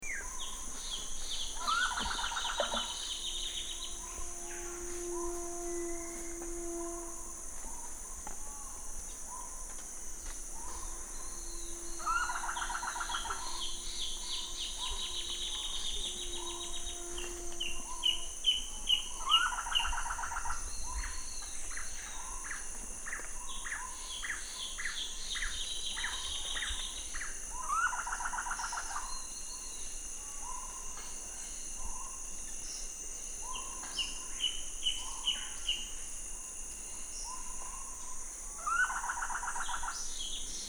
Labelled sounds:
Rufous-headed Woodpecker (Celeus spectabilis)
- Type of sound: song
- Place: Parque estadual Chandless, State of Acre, Brazil
- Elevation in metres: 180
- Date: 2019-05-07 16:00